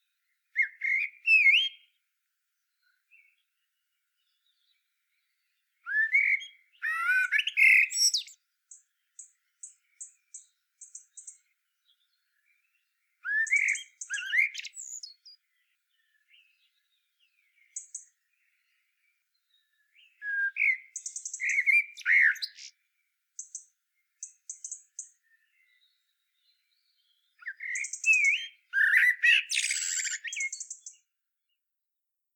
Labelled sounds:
Common Blackbird (Turdus merula)
- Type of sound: song